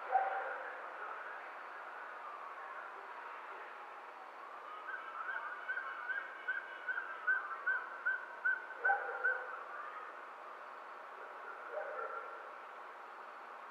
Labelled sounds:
Ferruginous Pygmy Owl (Glaucidium brasilianum)
- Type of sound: song